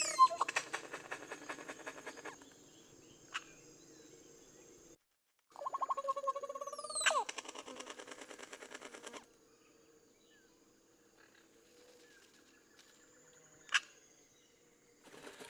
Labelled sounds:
Crested Oropendola (Psarocolius decumanus)